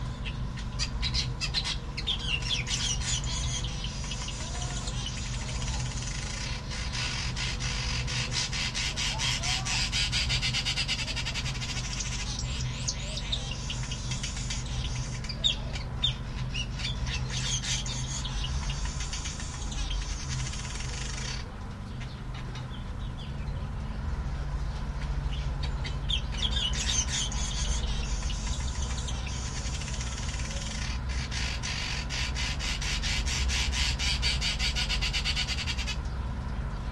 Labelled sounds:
Cape Weaver (Ploceus capensis)
- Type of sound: song
- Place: Graaff-Reinet, Western District, Eastern Cape, South Africa
- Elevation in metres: 750
- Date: 2014-09-04 10:30